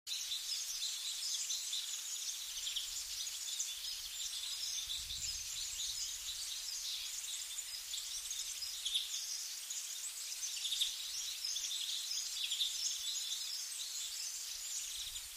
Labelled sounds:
European Greenfinch (Chloris chloris)
- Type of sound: call
- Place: arroyo algarbe, hinojos, huelva, andalucía, Spain
- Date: 2016-01-26
- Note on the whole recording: Songscape de verderón. Grabado en un bosquete de árboles hornamentales que pertenecía a un hotel rural que fracasó, y los árboles quedaron avandonados